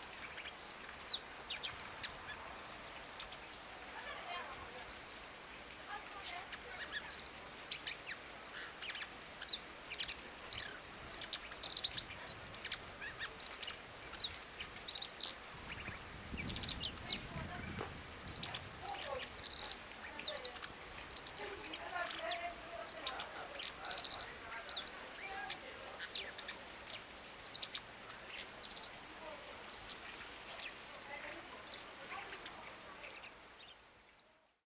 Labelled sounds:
Radde's Accentor (Prunella ocularis)